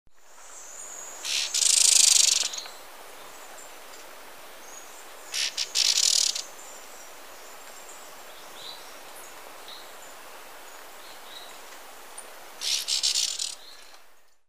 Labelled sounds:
White-sided Flowerpiercer (Diglossa albilatera)
- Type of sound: call
- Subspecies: albilatera
- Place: Pichincha: Tandayapa ridge 3 km SSW Tandayapa, Ecuador
- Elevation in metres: 2100